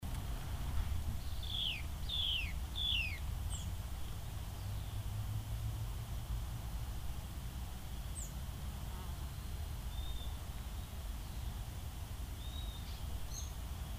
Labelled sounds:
Plain-crested Elaenia (Elaenia cristata)
- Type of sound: song
- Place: Caldas Novas, Goiás, Trilha do paredão PESCAN, Brazil
- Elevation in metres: 750
- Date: 2013-07-27 10:50